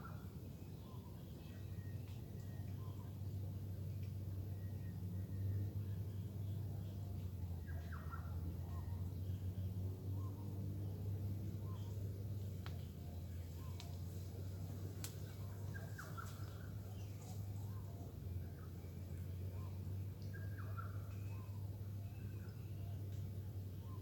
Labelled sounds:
Mangrove Robin (Peneothello pulverulenta)
- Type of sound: song